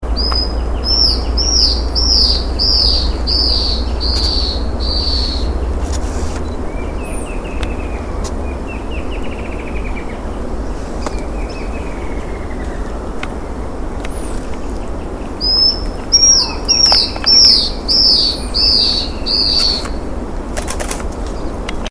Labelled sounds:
Scaled Antbird (Drymophila squamata)
- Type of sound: song
- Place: Bertioga, Bertioga, São Paulo, Brazil
- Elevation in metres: 20
- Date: 2019-07-06 09:00